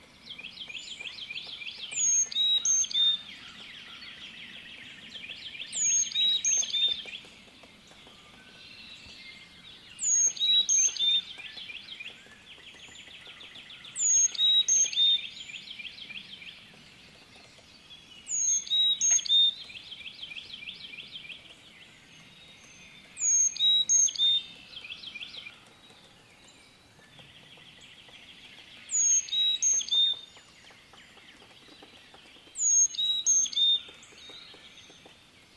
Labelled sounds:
Carolina Chickadee (Poecile carolinensis)
- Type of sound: song